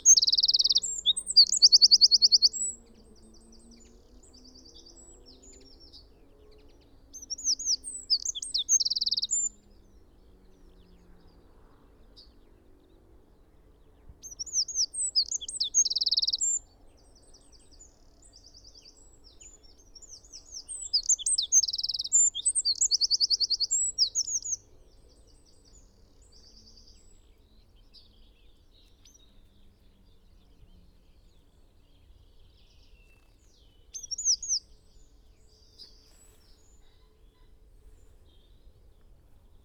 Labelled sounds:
Eurasian Wren (Troglodytes troglodytes)